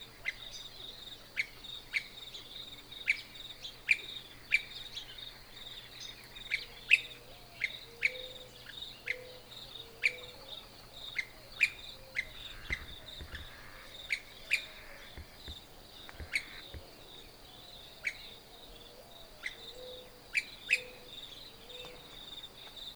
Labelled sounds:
Brown-crested Flycatcher (Myiarchus tyrannulus)